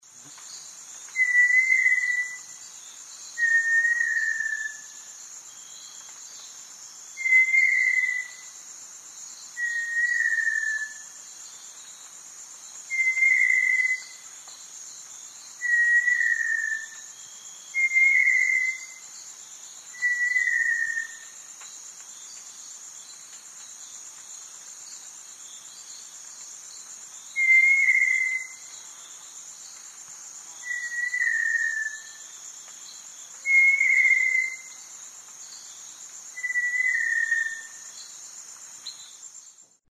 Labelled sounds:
Little Tinamou (Crypturellus soui)
- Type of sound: song
- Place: Bosawas, Nicaragua
- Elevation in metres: 0
- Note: Song, typical wailing whistles